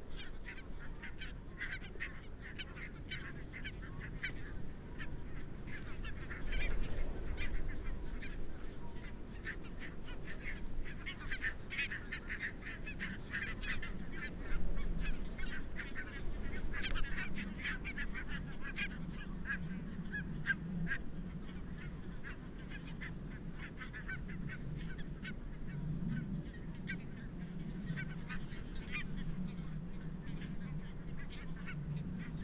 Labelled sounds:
Barnacle Goose (Branta leucopsis)